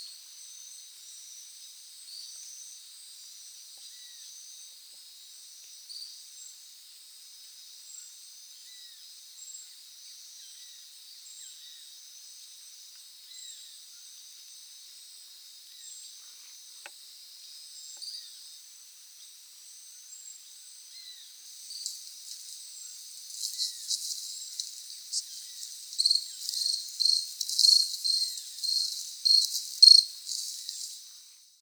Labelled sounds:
Short-tailed Pygmy Tyrant (Myiornis ecaudatus)